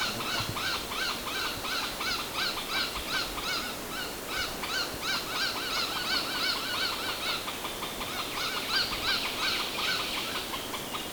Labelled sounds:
Shelley's Greenbul (Arizelocichla masukuensis)
- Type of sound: call
- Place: Dibililo camp, Mafwemiro forest, Mpwapwa, Dodoma Region, Tanzania
- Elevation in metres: 1972
- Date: 2019-06-08 17:39